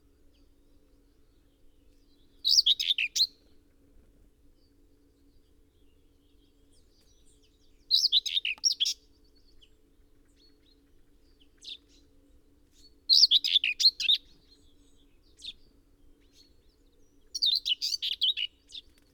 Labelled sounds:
Common Whitethroat (Curruca communis)
- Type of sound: song